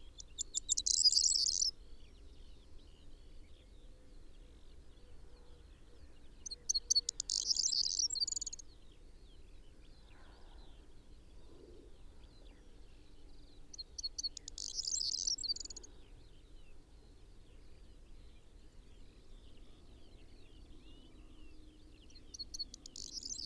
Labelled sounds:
Corn Bunting (Emberiza calandra)
- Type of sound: song